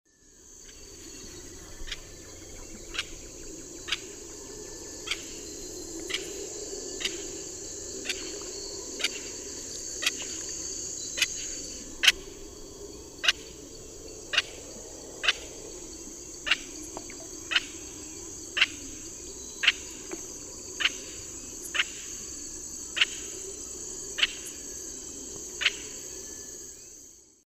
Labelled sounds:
Ringed Kingfisher (Megaceryle torquata)
- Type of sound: flight call
- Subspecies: torquata
- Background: Red Howler Monkey (Alouatta seniculus)
- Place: Orellana: Laguna Añangu ('Napo Wildlife Center'), s-bank Río Napo, Ecuador
- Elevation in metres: 225